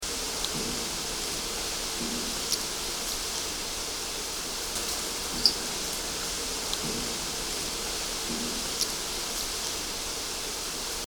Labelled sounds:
Amazonian Black Tyrant (Knipolegus poecilocercus)
- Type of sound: chamado
- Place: Várzeas da Balsa, Brazil
- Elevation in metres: 55
- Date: 2018-07-10 13:50